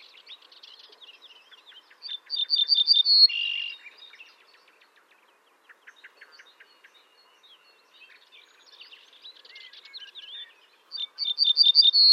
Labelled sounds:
Ortolan Bunting (Emberiza hortulana)
- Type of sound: song